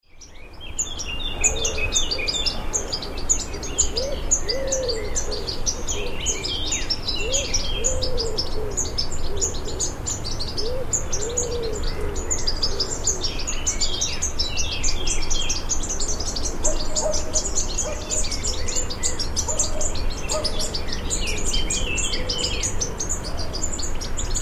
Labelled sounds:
European Goldfinch (Carduelis carduelis)
- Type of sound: call
- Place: Enseada de Espiñeiro, Arousa, Pontevedra, Galicia, Spain
- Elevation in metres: 0
- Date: 2021-07-10 08:30